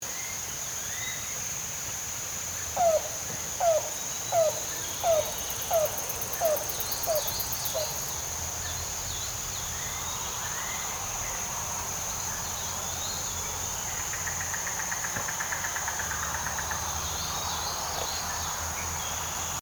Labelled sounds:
Yellow-billed Cuckoo (Coccyzus americanus)
- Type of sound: call, song
- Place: Tama (near Burlington), Des Moines, Iowa, United States
- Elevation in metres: 220
- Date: 2018-07-25 08:30
- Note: Two different individuals, one giving 'coo' call and the other a bit farther away doing beginning of typical song, calling from edge of deciduous forest, closer bird about 50ft away